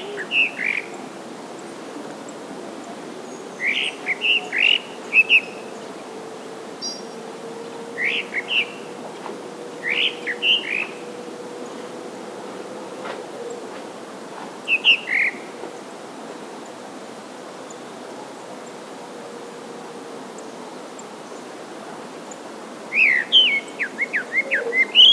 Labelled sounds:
Tropical Mockingbird (Mimus gilvus)
- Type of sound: song